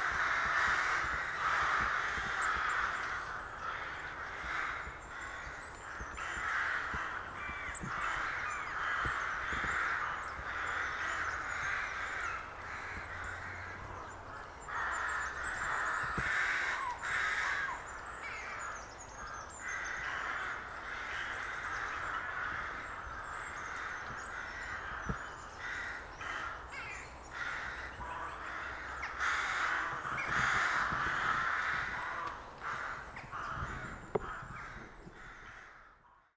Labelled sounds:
Rook (Corvus frugilegus)
- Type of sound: call